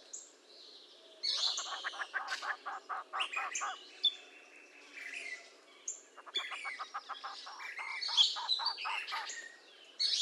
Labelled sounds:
Elegant Trogon (Trogon elegans)